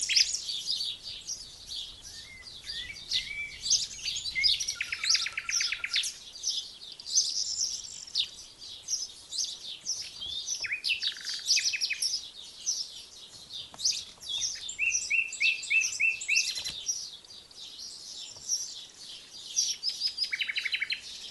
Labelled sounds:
House Sparrow (Passer domesticus)